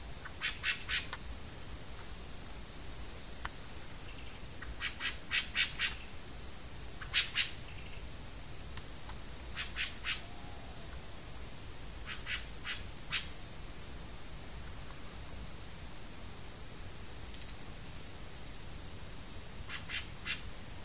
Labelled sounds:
Pale-breasted Thrush (Turdus leucomelas)
- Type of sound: call
- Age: adult
- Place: São Desidério, Bahia, Brazil
- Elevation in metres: 650
- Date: 2024-04-19 17:56
- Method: in the hand